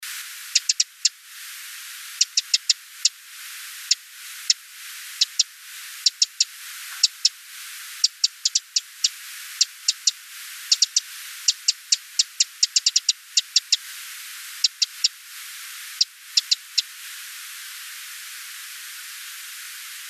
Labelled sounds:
Eurasian Wren (Troglodytes troglodytes)
- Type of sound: call
- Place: Augsburg, Siebentischwald, (Maglaue), Germany
- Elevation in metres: 500
- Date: 2015-10-23 16:30